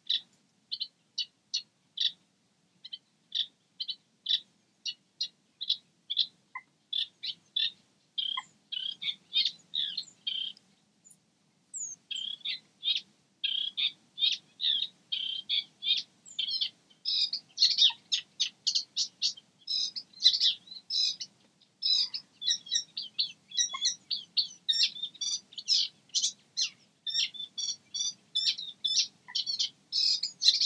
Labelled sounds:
Eurasian Reed Warbler (Acrocephalus scirpaceus)
- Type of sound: song